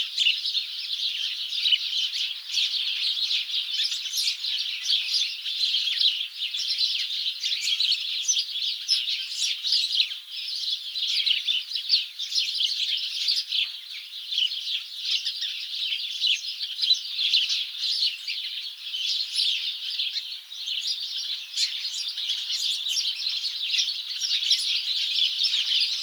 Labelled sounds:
House Sparrow (Passer domesticus)